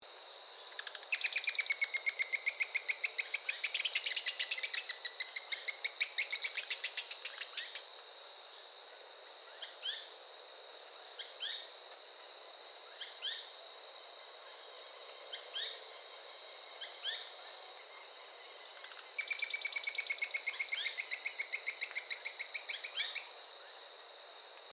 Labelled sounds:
Red-faced Spinetail (Cranioleuca erythrops)
- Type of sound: call
- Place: El 18, Valle del Cauca, Colombia
- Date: 2008-07-17 10:40
- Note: calls from a pair in response to playback of their song